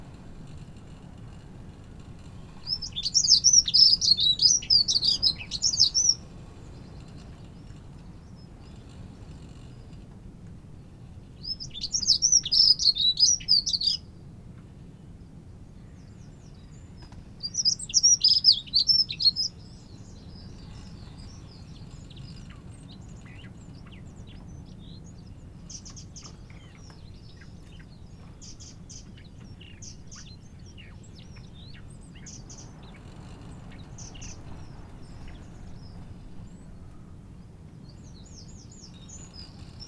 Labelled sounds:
Dunnock (Prunella modularis)
- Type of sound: song
- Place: Ryedale District (near Helperthorpe), North Yorkshire, England, United Kingdom
- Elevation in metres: 80
- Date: 2017-03-21 05:40
- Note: Dunnock song ... not filtered ... Olympus LS11 integral mics ... background noise